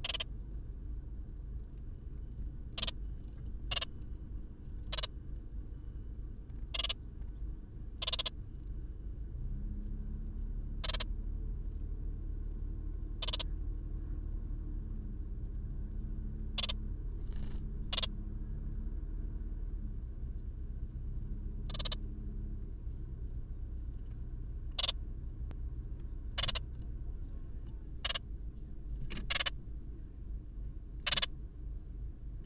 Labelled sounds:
Streak-backed Oriole (Icterus pustulatus)
- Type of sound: call